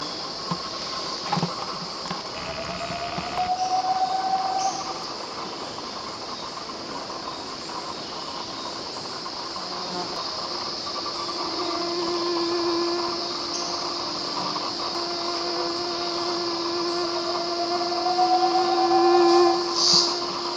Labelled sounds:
Moustached Antpitta (Grallaria alleni)
- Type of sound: song
- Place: DMI Cuchilla del san juan, Apia risaralda, Colombia
- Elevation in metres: 1920
- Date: 2012-06-07